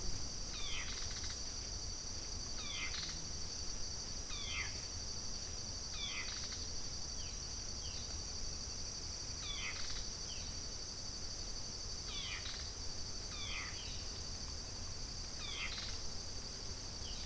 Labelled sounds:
Moustached Wren (Pheugopedius genibarbis)
- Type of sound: call
- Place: Santa Isabel, São Gonçalo, Rio de Janeiro, Brazil
- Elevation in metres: 100
- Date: 2020-03-06 08:15